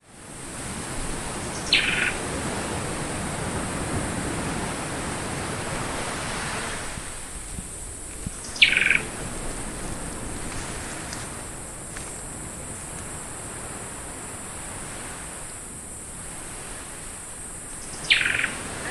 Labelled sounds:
Bay Wren (Cantorchilus nigricapillus)
- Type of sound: song
- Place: Costa Rica Limon, Cahuita National Park, Costa Rica
- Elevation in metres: 1
- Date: 2010-03-13 11:49